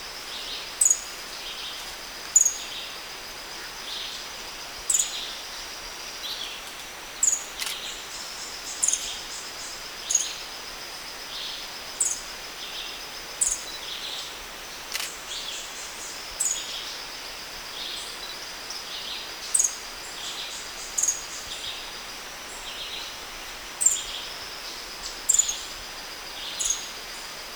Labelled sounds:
Ochre-collared Piculet (Picumnus temminckii)
- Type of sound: call
- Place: Ilhabela, São Paulo, Brazil
- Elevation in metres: 190
- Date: 2013-12-16 09:00